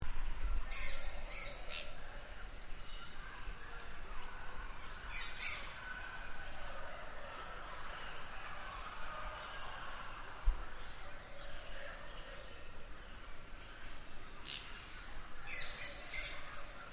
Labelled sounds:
Black-tailed Tityra (Tityra cayana)
- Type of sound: song?
- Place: Peru Estancia Bello Horizonte, 20 km N Puerto Maldonado, Madre de Dios, Peru
- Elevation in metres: 240
- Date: 2011-08-25 06:37